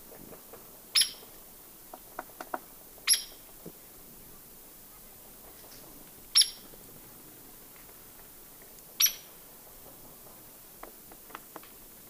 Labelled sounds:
Hairy Woodpecker (Leuconotopicus villosus)
- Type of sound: call